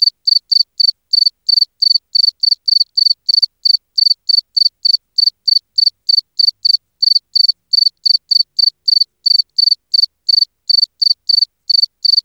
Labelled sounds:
Two-spotted Cricket (Gryllus bimaculatus)
- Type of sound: calling song